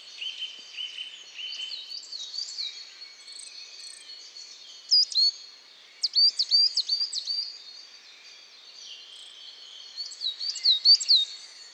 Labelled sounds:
Coal Tit (Periparus ater)